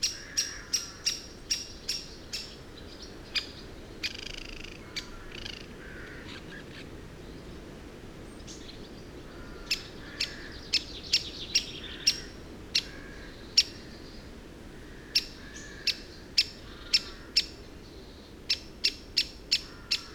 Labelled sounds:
Great Spotted Woodpecker (Dendrocopos major)